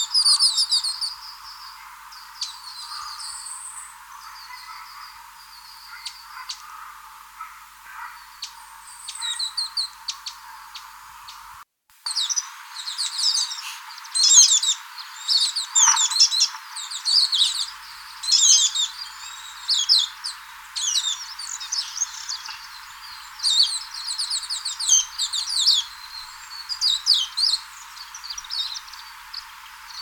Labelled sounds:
Reunion Grey White-eye (Zosterops borbonicus)
- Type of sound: call